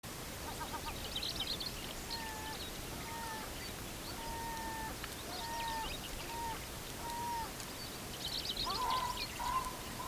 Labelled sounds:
Slaty-backed Gull (Larus schistisagus)
- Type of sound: call
- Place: Lebedinoye, Khasanskiy rayon, Primorskiy kray, Russian Federation
- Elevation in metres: 0
- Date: 2015-05-07 06:00